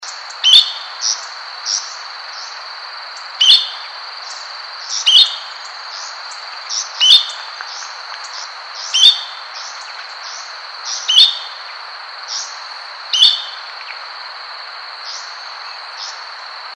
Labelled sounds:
Andean Slaty Thrush (Turdus nigriceps)
- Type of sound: call
- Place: Tariquia, Los Pinos, Tarija, Bolivia
- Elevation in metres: 1700
- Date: 2005-01-19 9:17